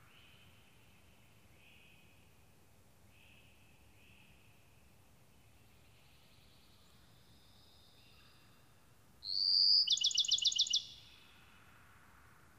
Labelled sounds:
Bachman's Sparrow (Peucaea aestivalis)
- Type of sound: song